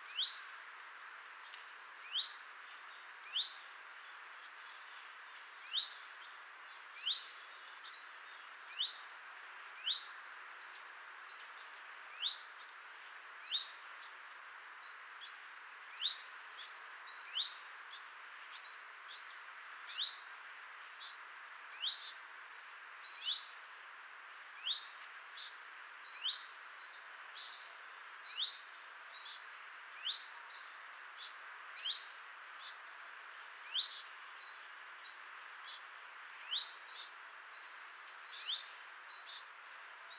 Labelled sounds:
Common Cuckoo (Cuculus canorus)
- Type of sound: begging call